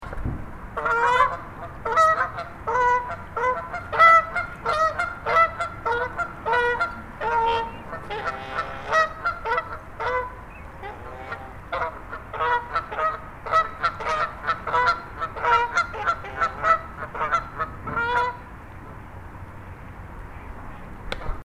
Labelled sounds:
Canada Goose (Branta canadensis)
- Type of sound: call
- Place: Great Britain (near Manton), Rutland, England, United Kingdom
- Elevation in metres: 90
- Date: 2020-01-29 11:00
- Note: Calls from two birds on water, probably territorial